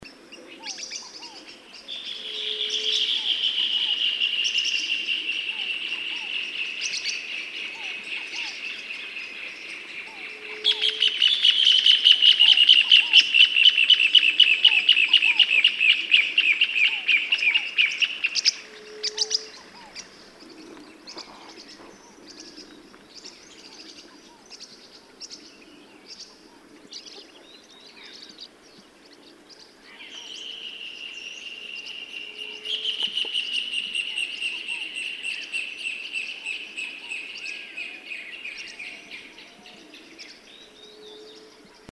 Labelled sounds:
Pale-legged Hornero (Furnarius leucopus)
- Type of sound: song
- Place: West of Jeremoabo, Bahia, Brazil
- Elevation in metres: 280
- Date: 2004-03-25 07:14
- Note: Road to Canudos - caatinga